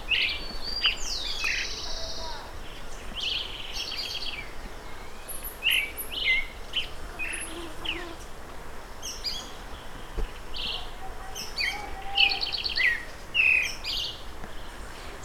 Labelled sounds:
Creamy-bellied Thrush (Turdus amaurochalinus)
- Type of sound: song